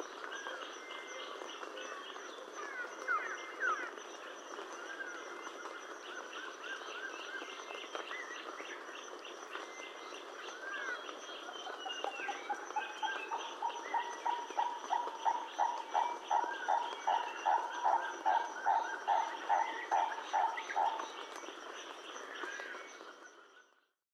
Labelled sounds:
Purple-crested Turaco (Gallirex porphyreolophus)